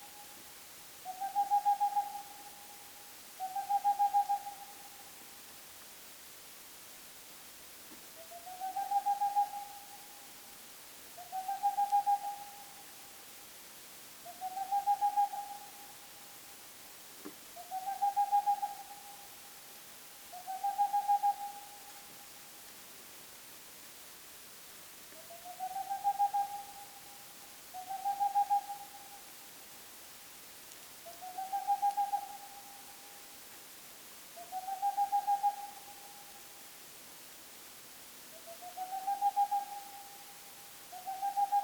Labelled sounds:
Boreal Owl (Aegolius funereus)